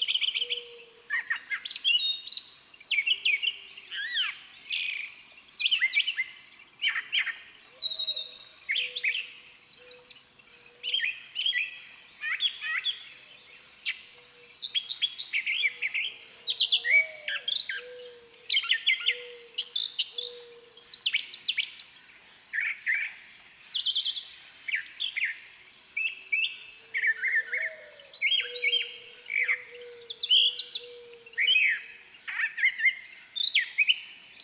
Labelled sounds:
Brown Thrasher (Toxostoma rufum)
- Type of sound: song